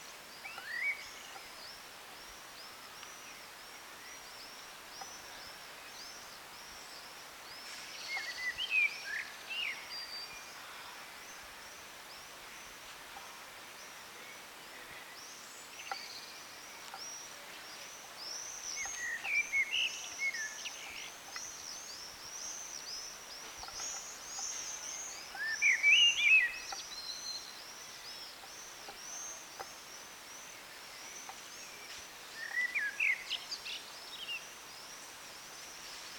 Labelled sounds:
Common Swift (Apus apus)